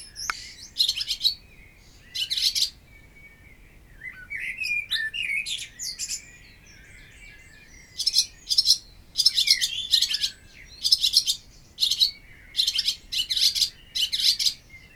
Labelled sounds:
Barn Swallow (Hirundo rustica)
- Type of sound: song